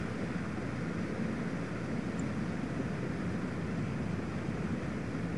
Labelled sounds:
Song Thrush (Turdus philomelos)
- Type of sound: nocturnal flight call
- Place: Derrynafinnia, County Cork, Ireland
- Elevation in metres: 0
- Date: 2022-10-09 04:30